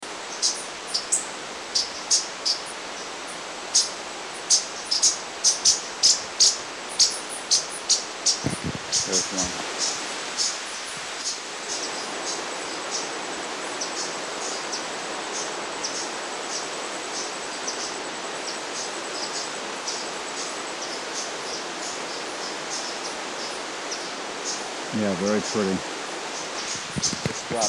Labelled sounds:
Dusky-faced Tanager (Mitrospingus cassinii)
- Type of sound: call
- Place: La Selva, Sarapiqui, Heredia, Costa Rica
- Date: 1993-12-07